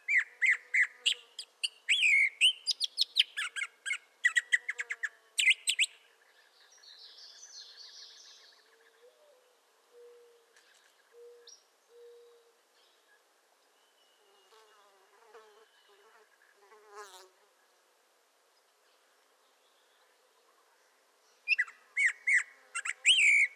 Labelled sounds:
Curve-billed Thrasher (Toxostoma curvirostre)